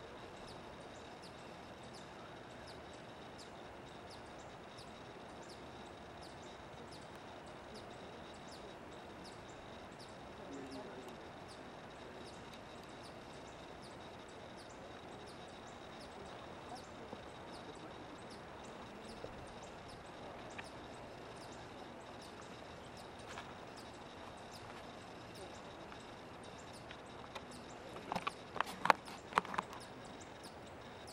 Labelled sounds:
Rivoli's Hummingbird (Eugenes fulgens)
- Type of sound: song